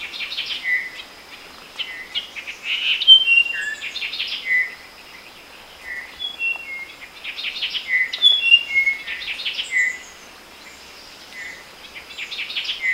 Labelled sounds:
Brown-throated Wattle-eye (Platysteira cyanea)
- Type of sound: song